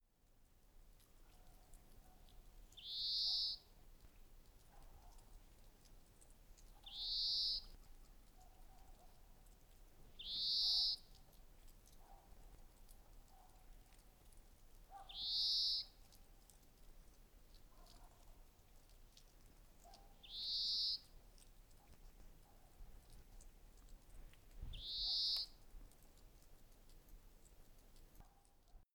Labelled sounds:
European Greenfinch (Chloris chloris)
- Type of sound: song
- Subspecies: chloris
- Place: Kuusamo, Koillismaa, Northern Ostrobothnia, Finland
- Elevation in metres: 240
- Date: 2016-03-29 17:00